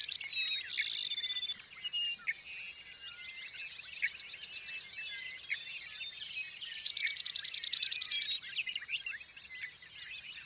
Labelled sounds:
Worthen's Sparrow (Spizella wortheni)
- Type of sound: song